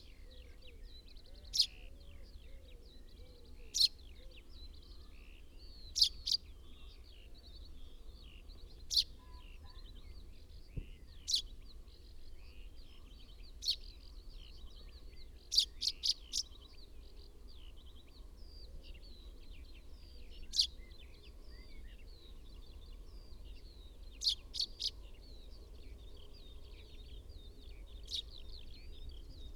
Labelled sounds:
Common Chaffinch (Fringilla coelebs)
- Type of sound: call